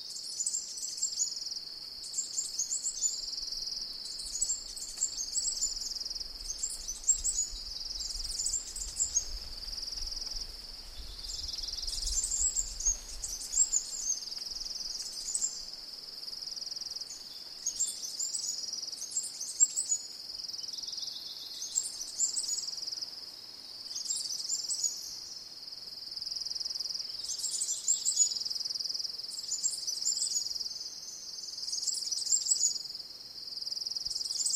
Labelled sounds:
Black Sunbird (Leptocoma aspasia)
- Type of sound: call